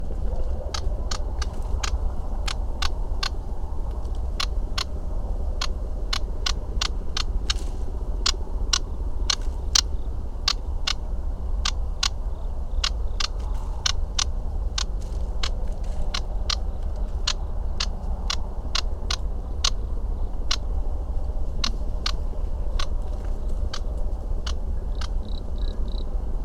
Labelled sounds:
Manchurian Bush Warbler (Horornis canturians)
- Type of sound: call
- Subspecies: borealis
- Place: Tangshan Shi, Hebei Sheng, China
- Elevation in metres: -20
- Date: 2018-10-19 16:05